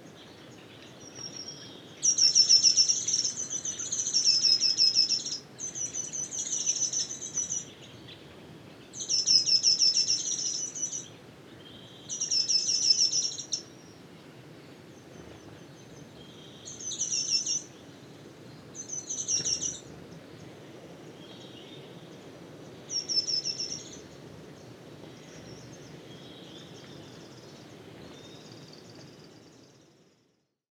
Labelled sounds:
White-browed Fulvetta (Fulvetta vinipectus)
- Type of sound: call